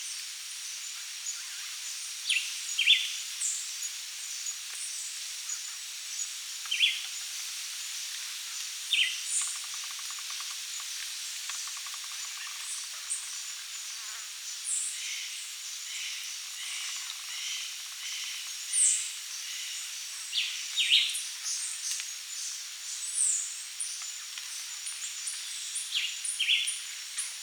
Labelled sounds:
Black-whiskered Vireo (Vireo altiloquus)
- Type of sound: song
- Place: Ecclesdown Road, Portland Parish, Jamaica
- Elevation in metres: 140
- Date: 2018-07-13 08:30